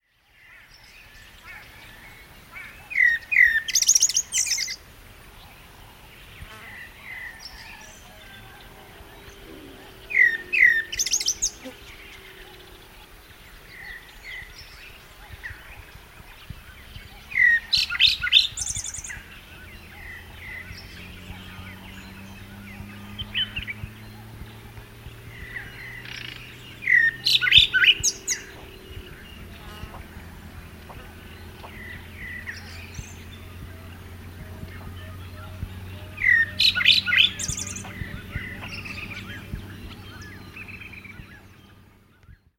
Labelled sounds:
Bare-eyed Thrush (Turdus tephronotus)
- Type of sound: song
- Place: near Mkomazi NP, Tanzania
- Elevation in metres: 1000
- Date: 2019-04-01 07:30